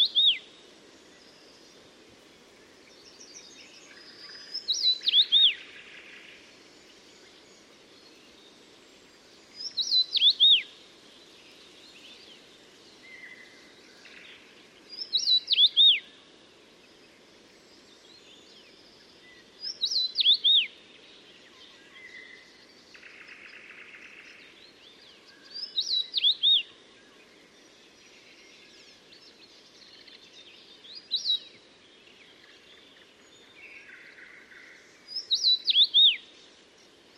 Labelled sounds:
Common Rosefinch (Carpodacus erythrinus)
- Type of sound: song